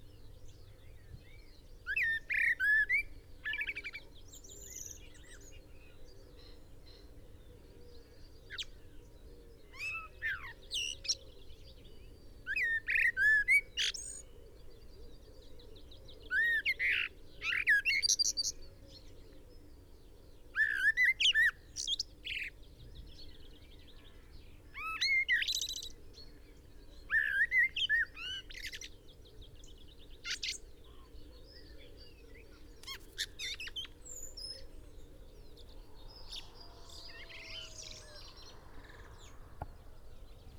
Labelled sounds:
Common Blackbird (Turdus merula)
- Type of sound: song